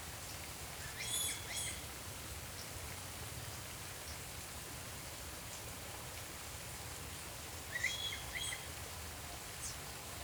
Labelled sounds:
Crested Serpent Eagle (Spilornis cheela)
- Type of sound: flight call